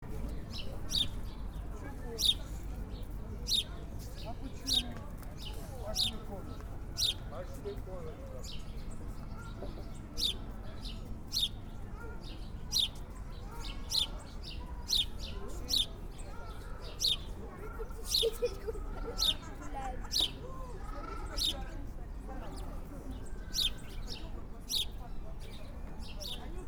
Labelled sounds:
House Sparrow (Passer domesticus)
- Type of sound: song
- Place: Moscow Zoo, Russian Federation
- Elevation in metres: 140
- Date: 2019-04-20 11:30